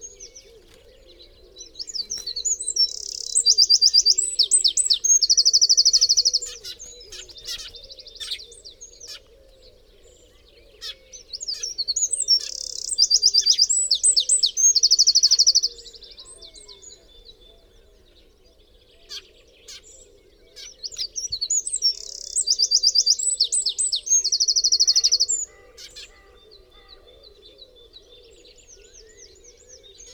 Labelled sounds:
Eurasian Wren (Troglodytes troglodytes)
- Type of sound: song